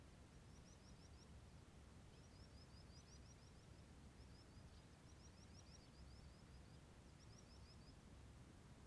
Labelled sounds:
Common Sandpiper (Actitis hypoleucos)
- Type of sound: call, flight call
- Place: Gmina Rydzyna (near Dąbcze), leszczyński, wielkopolskie, Poland
- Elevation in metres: 90
- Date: 2019-08-19 06:36